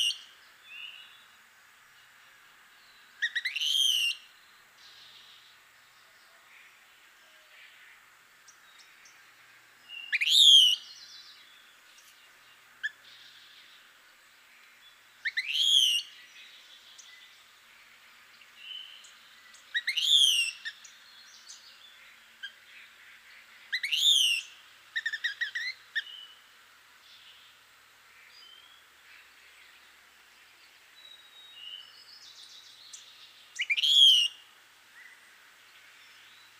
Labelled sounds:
Thick-billed Kingbird (Tyrannus crassirostris)
- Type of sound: call